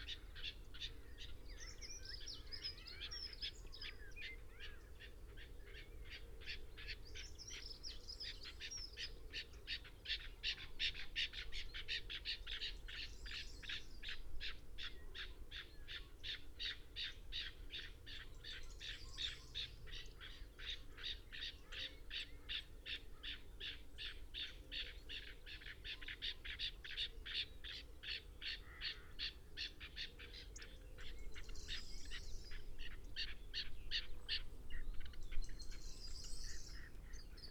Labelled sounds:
Red-legged Partridge (Alectoris rufa)
- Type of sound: call